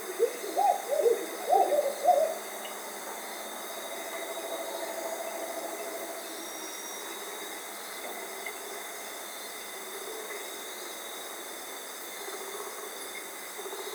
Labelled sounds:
African Wood Owl (Strix woodfordii)